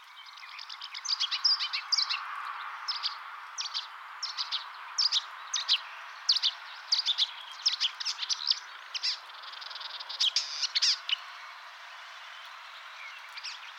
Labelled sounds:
Marsh Warbler (Acrocephalus palustris)
- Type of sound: song